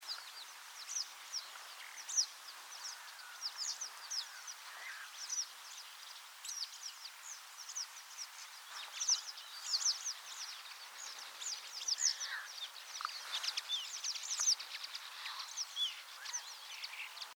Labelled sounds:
Western Yellow Wagtail (Motacilla flava)
- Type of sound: song
- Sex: male
- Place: Świnoujście, Zachodniopomorskie, Poland
- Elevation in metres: 0
- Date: 2022-08-24 10:00